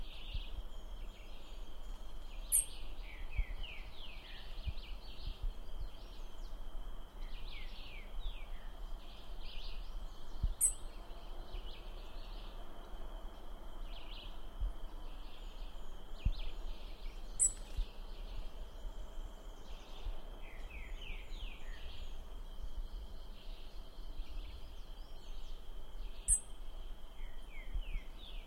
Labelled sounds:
Thick-billed Saltator (Saltator maxillosus)
- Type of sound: call
- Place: Estação Ecológica Mata Preta, Abelardo Luz, Santa Catarina, Brazil
- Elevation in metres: 950
- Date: 2017-01-27 08:30